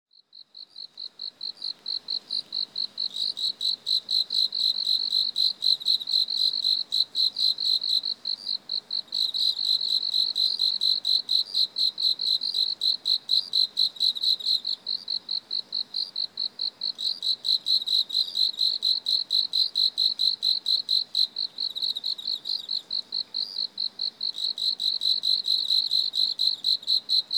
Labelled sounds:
Japanese burrowing cricket (Velarifictorus micado)
- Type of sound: calling song
- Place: Tianlin Community, Shanghai, China
- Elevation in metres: 10
- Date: 2023-08-18 01:53